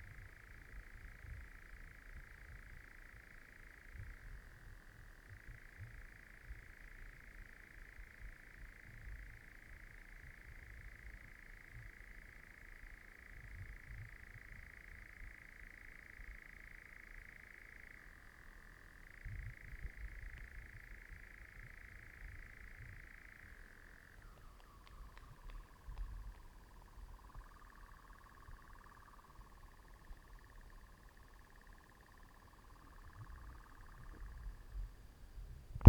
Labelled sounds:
European Nightjar (Caprimulgus europaeus)
- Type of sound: song